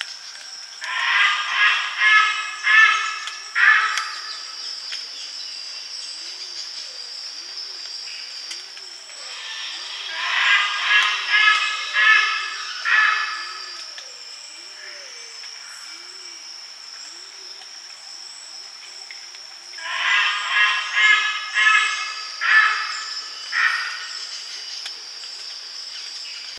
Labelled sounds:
Black-billed Brushturkey (Talegalla fuscirostris)
- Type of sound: call